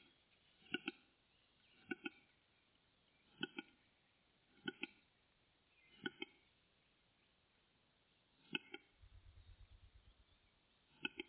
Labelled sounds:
Western Capercaillie (Tetrao urogallus)
- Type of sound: song